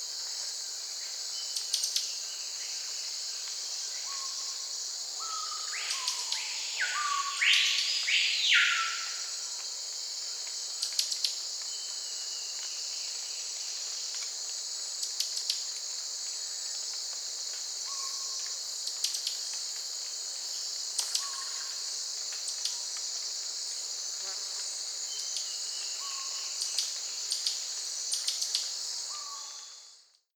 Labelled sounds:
Green-and-rufous Kingfisher (Chloroceryle inda)